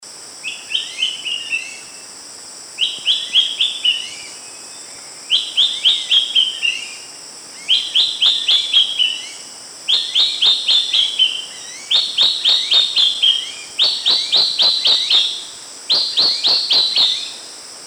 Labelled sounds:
Philippine Hawk-Cuckoo (Hierococcyx pectoralis)
- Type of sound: song
- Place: Davao City, Davao del Sur, Davao Region, Philippines
- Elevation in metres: 1100
- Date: 1985-03-27 12:00
- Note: In forest above Baracatan Eagle Camp, Mount Apo NP